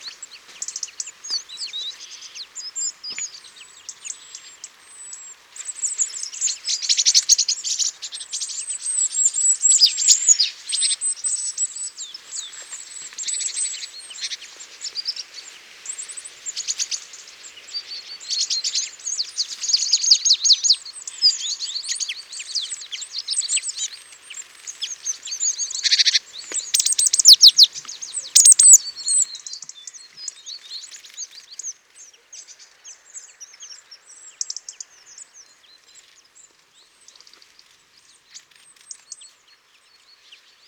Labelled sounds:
Great Tit (Parus major)
- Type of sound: flight call
- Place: Carolles, Manche, Normandie, France
- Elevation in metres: 40
- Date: 2021-10-23 09:00